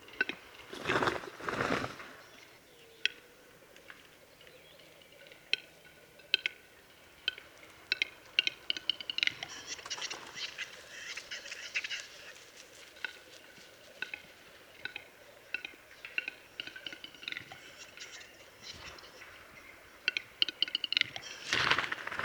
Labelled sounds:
Western Capercaillie (Tetrao urogallus)
- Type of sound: song